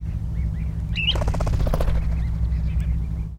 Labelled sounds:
Dunlin (Calidris alpina)
- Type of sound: call
- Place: Nesseby, Finnmark, Norway
- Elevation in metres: 0
- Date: 2019-08-28 09:00